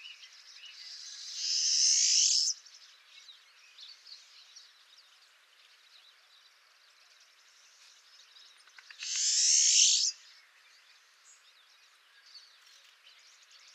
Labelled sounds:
Pine Siskin (Spinus pinus)